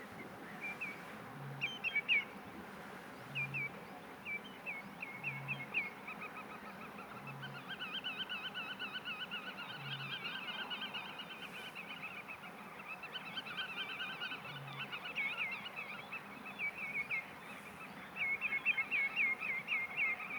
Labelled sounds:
Black-tailed Godwit (Limosa limosa)
- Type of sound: flight call
- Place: Spytkowice, pow.wadowicki, woj.małopolskie, Poland
- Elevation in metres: 220
- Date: 2022-04-24 09:00